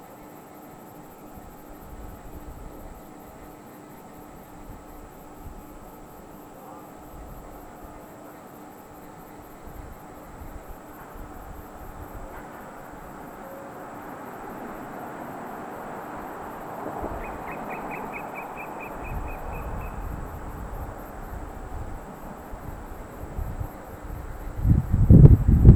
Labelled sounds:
Asian Koel (Eudynamys scolopaceus)
- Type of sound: flight call